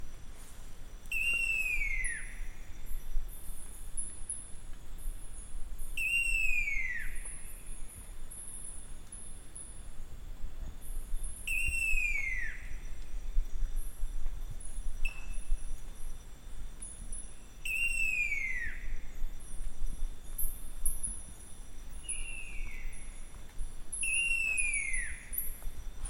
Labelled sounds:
Great Eared Nightjar (Lyncornis macrotis)
- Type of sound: song
- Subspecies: macropterus
- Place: Tangkoko Nature Reserve, Sulawesi, Indonesia
- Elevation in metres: 650
- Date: 2013-10-06 19:30